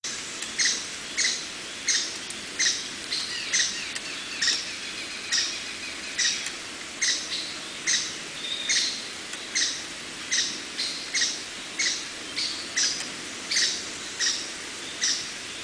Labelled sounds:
Oustalet's Tyrannulet (Phylloscartes oustaleti)
- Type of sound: song
- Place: Vidal Ramos, Santa Catarina, Brazil
- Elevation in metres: 650
- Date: 2011-10-26 08:12